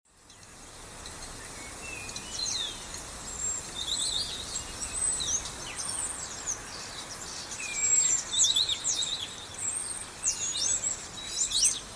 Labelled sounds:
Spotless Starling (Sturnus unicolor)
- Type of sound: song
- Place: Vila Praia de Âncora, Caminha, Viana do Castelo, Portugal
- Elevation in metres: 20
- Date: 2020-10-04 12:24